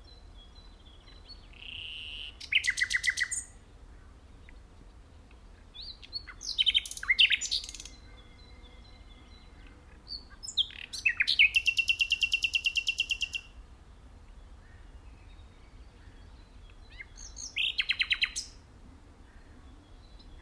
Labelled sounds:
Common Nightingale (Luscinia megarhynchos)
- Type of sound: song